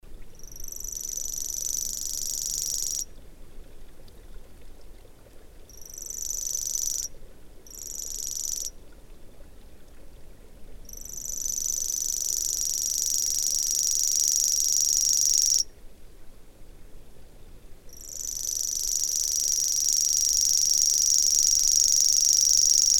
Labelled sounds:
Common Grasshopper Warbler (Locustella naevia)
- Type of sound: song
- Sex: male
- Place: Dervaig, Argyll and Bute, Scotland, United Kingdom
- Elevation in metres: 10
- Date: 2011-05-01 22:15
- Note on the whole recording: Grasshopper warbler singing ... parabolic reflector ... bird singing in scrubland ... stream running very close to bush